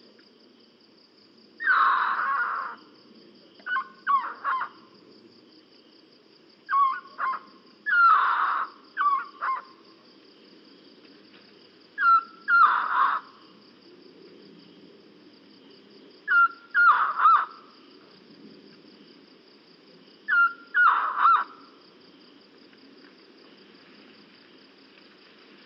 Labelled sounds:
Romblon Hawk-Owl (Ninox spilonotus)
- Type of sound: song